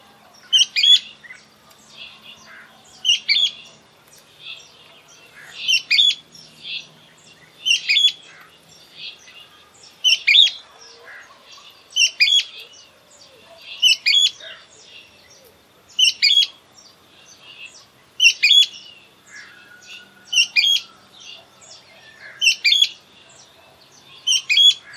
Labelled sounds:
Sooty-fronted Spinetail (Synallaxis frontalis)
- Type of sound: alarm call, song
- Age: adult
- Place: Reserva do Setor Sítio de Recreio Caraíbas-Goiânia, Goiás, Brazil
- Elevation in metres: 750
- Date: 2020-04-30 6:21